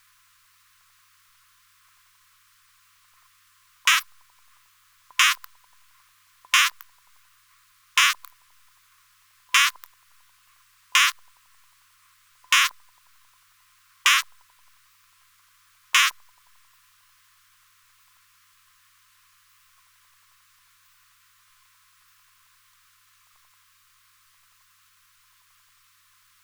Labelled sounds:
More-modest Plump Bush-cricket (Isophya modestior)
- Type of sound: calling song